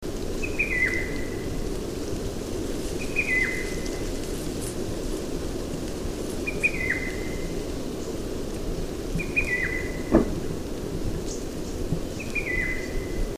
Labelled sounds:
Black-headed Shrike-babbler (Pteruthius rufiventer)
- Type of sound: song
- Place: Mayodia Pass, Arunachal Pradesh, India
- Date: 2006-03-18